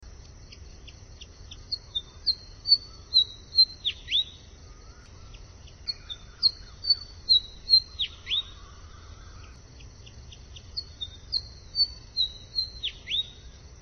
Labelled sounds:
Malaysian Pied Fantail (Rhipidura javanica)
- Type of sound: song
- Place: Bangkok, Thailand
- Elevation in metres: 20
- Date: 2009-05-09 5:00